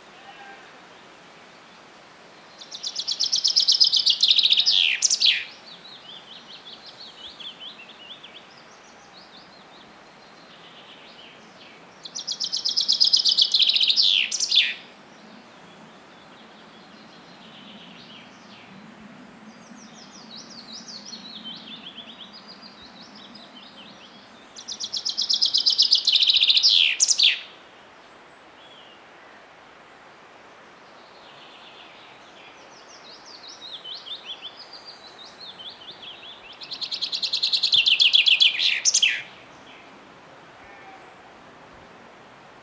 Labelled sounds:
Common Chaffinch (Fringilla coelebs)
- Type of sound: song